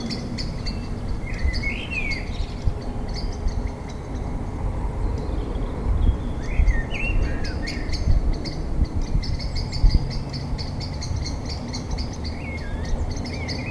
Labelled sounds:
Common Blackbird (Turdus merula)
- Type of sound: alarm call, call, song
- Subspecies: merula
- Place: Malvern, Worcestershire, England, United Kingdom
- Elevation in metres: 60
- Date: 2013-05-02 20:00
- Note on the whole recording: Evening concert of several birds calling intensely, and one singing